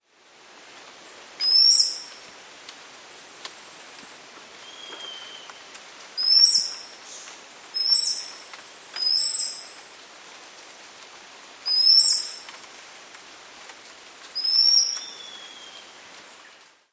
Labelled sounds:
Black-faced Hawk (Leucopternis melanops)
- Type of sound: call
- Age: juvenile
- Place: Roura, Beauséjour, French Guiana
- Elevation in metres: 110
- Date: 2019-09-22 16:30